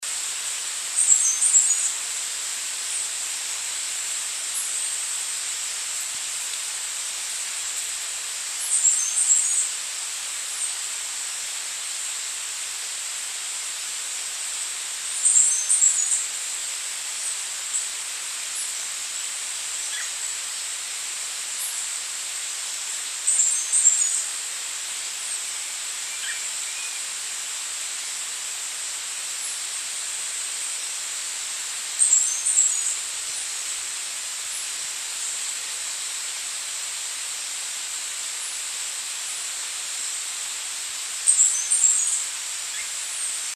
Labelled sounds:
Sooty Grassquit (Asemospiza fuliginosa)
- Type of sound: call
- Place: Taquaril - Petrópolis - RJ, Brazil
- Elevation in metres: 1100
- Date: 2008-04-13 9:50